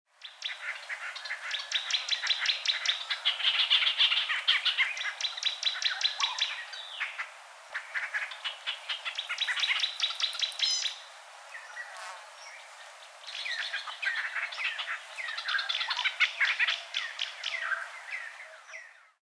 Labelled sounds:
Northern Brownbul (Phyllastrephus strepitans)
- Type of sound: song
- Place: Marich Pass Field Studies Centre, Kenya
- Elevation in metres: 950
- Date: 2017-12-08 10:30